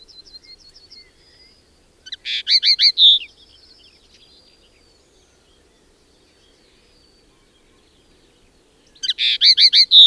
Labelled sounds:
Common Linnet (Linaria cannabina)
- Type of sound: song
- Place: Ryedale District (near Helperthorpe), North Yorkshire, England, United Kingdom
- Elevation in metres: 80
- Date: 2012-06-01 06:10